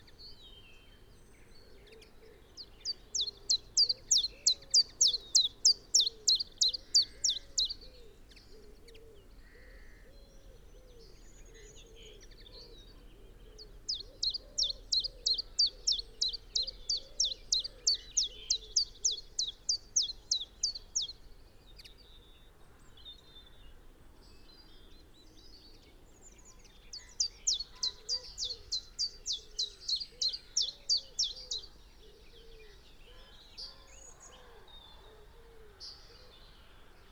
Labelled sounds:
Common Chiffchaff (Phylloscopus collybita)
- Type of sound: song
- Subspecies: collybita
- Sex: male
- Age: adult
- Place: Ryedale District (near West Lutton), North Yorkshire, England, United Kingdom
- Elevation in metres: 100
- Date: 2022-04-15 06:43